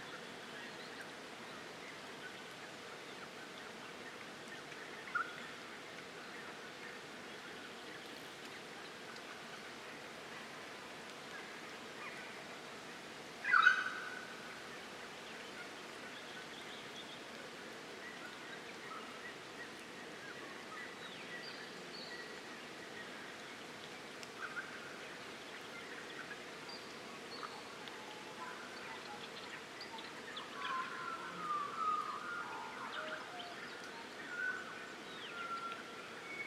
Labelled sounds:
Noisy Friarbird (Philemon corniculatus)